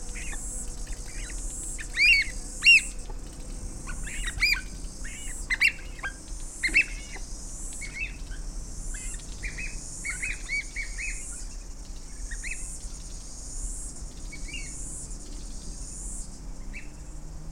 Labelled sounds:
Variable Oystercatcher (Haematopus unicolor)
- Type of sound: flight call
- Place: Abel Tasman National Park, Tasman, New Zealand
- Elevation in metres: 0
- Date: 2018-02-02 10:00
- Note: 5 ex